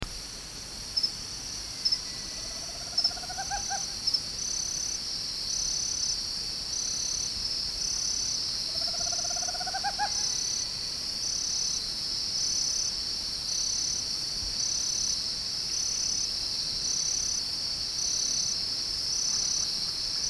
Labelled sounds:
Tropical Screech Owl (Megascops choliba)
- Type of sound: song
- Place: Mbaracayu Forest Nature Reserve, Paraguay
- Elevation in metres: 230
- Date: 1997-12-05
- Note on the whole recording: Previously published on AVoCet as AV8156. Certainty: 100%. ID determined by: not specifically indicated; recordist normally sees birds recorded and indicates if any question; matches some XC cuts. GPS: estimate from Google Earth